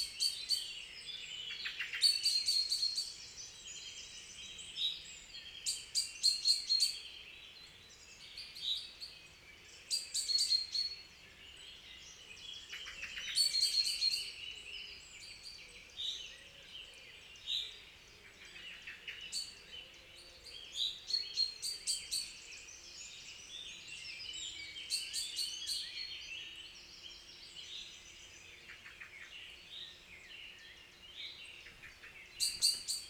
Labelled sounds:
Common Blackbird (Turdus merula)